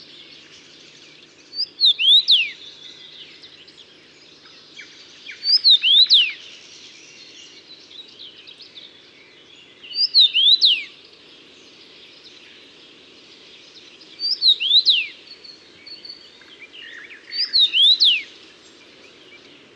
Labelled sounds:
Common Rosefinch (Carpodacus erythrinus)
- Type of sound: song
- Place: Penderi, Valles pagasts, Latvia
- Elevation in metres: 40
- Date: 2006-06-03 09:03